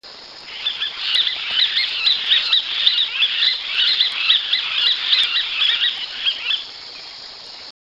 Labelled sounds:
Yellow-fronted Woodpecker (Melanerpes flavifrons)
- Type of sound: call
- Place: Reserva Natural da Vale - Linhares, Espirito Santo, Brazil
- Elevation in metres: 50
- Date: 2009-01-25 17:55